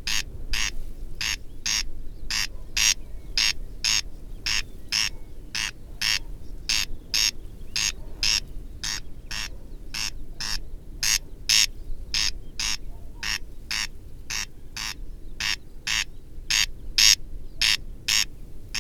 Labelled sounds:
Corn Crake (Crex crex)
- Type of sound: song